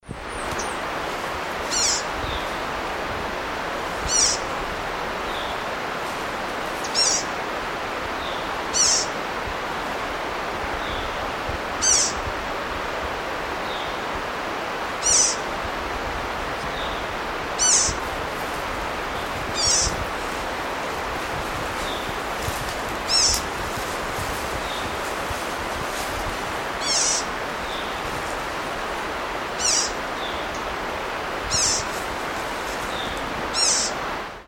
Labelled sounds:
Slaty Antwren (Myrmotherula schisticolor)
- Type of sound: song
- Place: Merida, La Azulita, universidad de los andes, Venezuela
- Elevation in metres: 1400
- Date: 2012-11-05 00:00